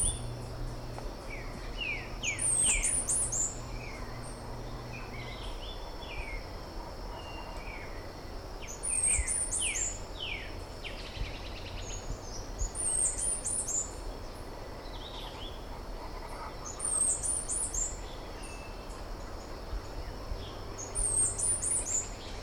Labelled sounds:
Black-headed Brushfinch (Arremon atricapillus)